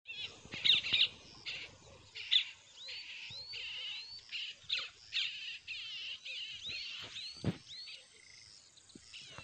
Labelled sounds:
Northern Pied Babbler (Turdoides hypoleuca)
- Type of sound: call, flight call
- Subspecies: hypoleuca
- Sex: female, male
- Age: adult
- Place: Mandegee farm, oloitoktok, Kenya
- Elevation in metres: 1500
- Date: 2022-05-11 18:27
- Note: several individuals on top of a bush in open fields,they later flew away